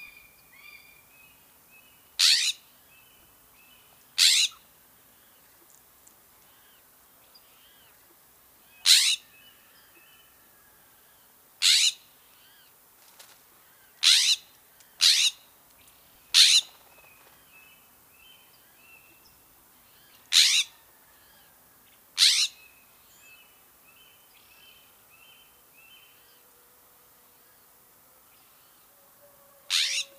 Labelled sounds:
California Scrub Jay (Aphelocoma californica)
- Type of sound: call